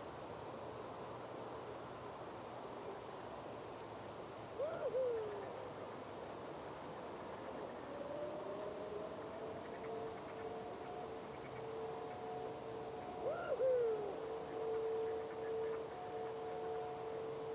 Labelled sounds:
Eurasian Eagle-Owl (Bubo bubo)
- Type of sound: song